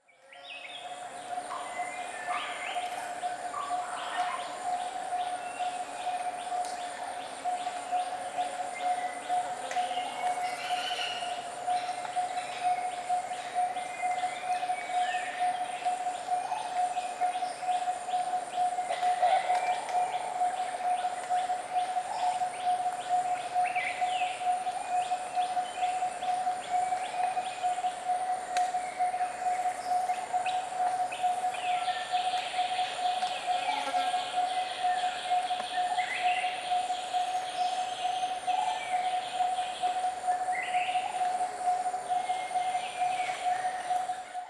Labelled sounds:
Coppersmith Barbet (Psilopogon haemacephalus)
- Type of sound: song
- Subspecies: indicus
- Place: Huai Kha Khaeng Wildlife Sanctuary, Mae Poen District, Nakhon Sawan, Thailand
- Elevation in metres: 220
- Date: 2014-07-23 09:00